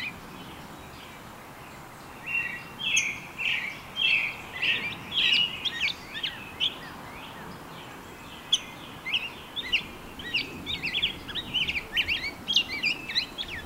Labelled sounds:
Rose-breasted Grosbeak (Pheucticus ludovicianus)